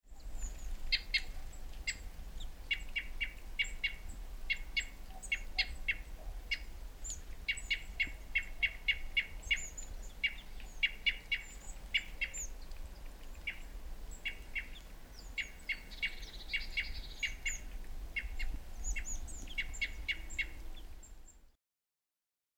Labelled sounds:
Red Crossbill (Loxia curvirostra)
- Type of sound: excitement call
- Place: Gmina Lipowiec Kościelny, mławski, mazowieckie, Poland
- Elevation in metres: 170
- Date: 2017-01-28 12:00